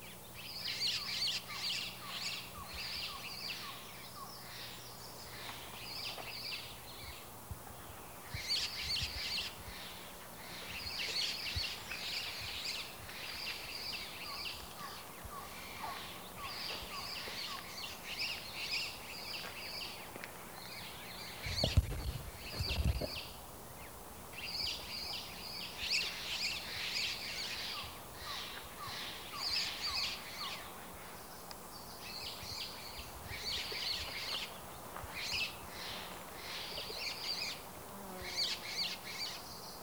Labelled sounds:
Dwarf Jay (Cyanolyca nanus)
- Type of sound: call